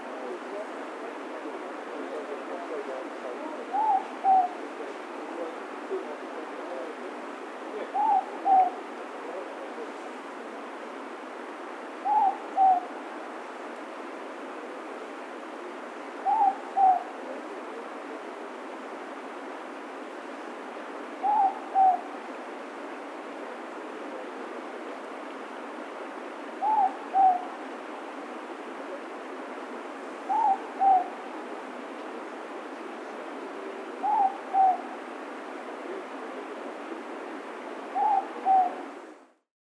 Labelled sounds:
Morepork (Ninox novaeseelandiae)
- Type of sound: song